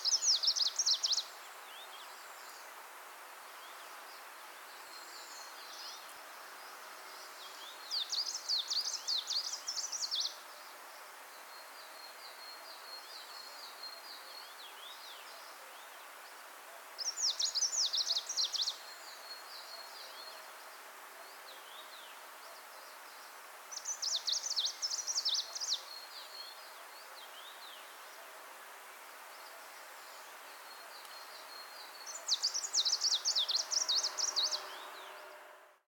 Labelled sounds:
Greenish Warbler (Phylloscopus trochiloides)
- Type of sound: song